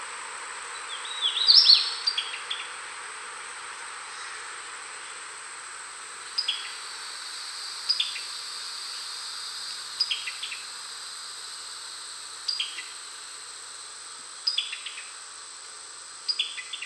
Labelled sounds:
Hooded Warbler (Setophaga citrina)
- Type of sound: song
- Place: Bentley, Grant Parish, Louisiana, United States
- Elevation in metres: 60
- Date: 2022-07-03 10:34